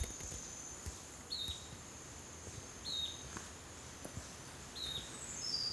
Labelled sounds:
Yellow-bellied Flycatcher (Empidonax flaviventris)
- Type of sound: call
- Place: Arenal Volcano National Park, San Carlos, Provincia de Alajuela, Costa Rica
- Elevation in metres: 600
- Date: 2015-12-15 10:25